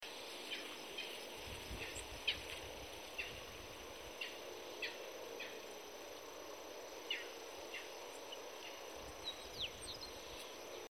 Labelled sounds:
Striated Heron (Butorides striata)
- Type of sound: alarm call
- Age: adult
- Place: Ilha de Guaratiba, Rio de Janeiro, RJ, Brazil
- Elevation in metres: 10
- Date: 2020-01-25 07:32